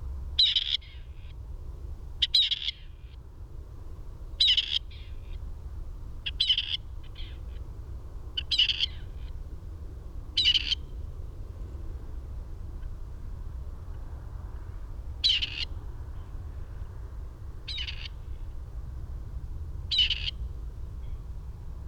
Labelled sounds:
Grey Partridge (Perdix perdix)
- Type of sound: call